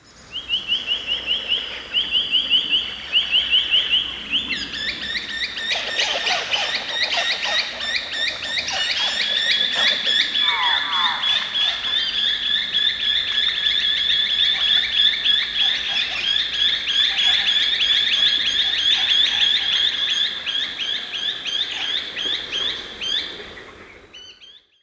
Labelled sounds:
Noisy Miner (Manorina melanocephala)
- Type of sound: alarm call, call
- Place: Blue Mountains National Park South, New South Wales, Australia
- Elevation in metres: 500
- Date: 2014-05-06 08:00